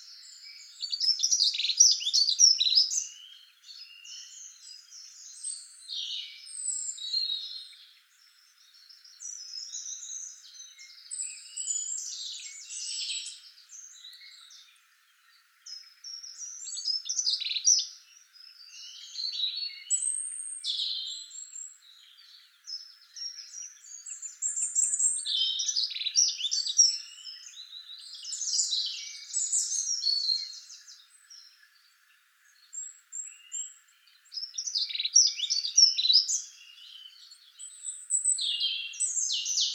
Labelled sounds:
Dunnock (Prunella modularis)
- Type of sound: song